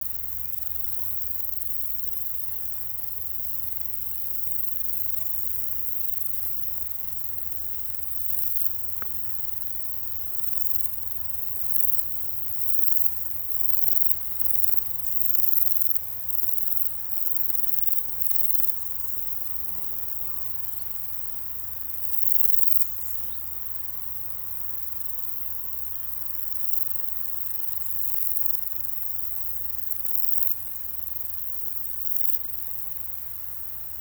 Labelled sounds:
Bicolorana bicolor
- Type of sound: calling song
- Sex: male
- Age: adult
- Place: Belgium, Mortehan
- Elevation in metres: 350
- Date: 1994-08-21
- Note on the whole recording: koor, zon +cdisp, 20°C, setting:2,5